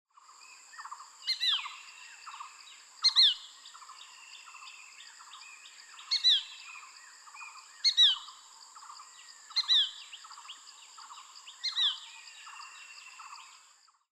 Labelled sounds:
Bronzed Drongo (Dicrurus aeneus)
- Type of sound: call
- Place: Manas National Park, Assam, India
- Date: 2018-04-08 16:00
- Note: Imitation of Shikra calls